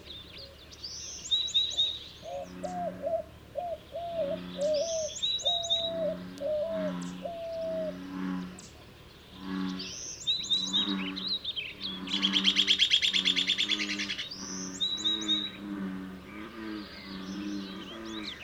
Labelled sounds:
White-winged Dove (Zenaida asiatica)
- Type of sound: song